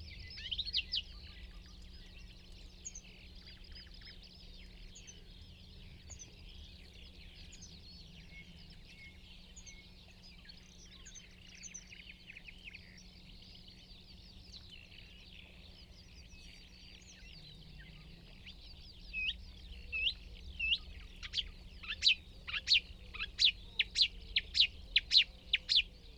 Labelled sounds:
Marsh Warbler (Acrocephalus palustris)
- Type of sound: song